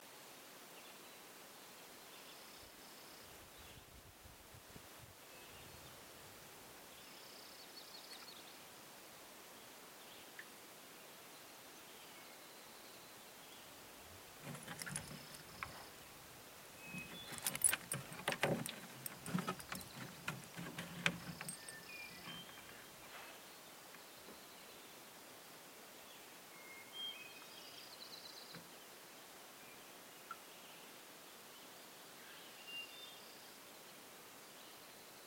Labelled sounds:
Clay-colored Sparrow (Spizella pallida)
- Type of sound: song
- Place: Algonquin Highlands, Haliburton County, Ontario, Canada
- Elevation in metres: 380
- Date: 2015-07-05 09:00
- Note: Singing multiple times from N facing slope covered in Mature Hemlock and White Pine. May be vireo or Purple Finch in background, ovenbird and winterwren